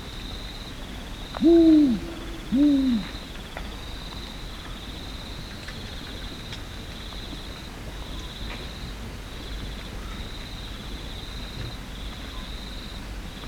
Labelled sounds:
Spotted Eagle-Owl (Bubo africanus)
- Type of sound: song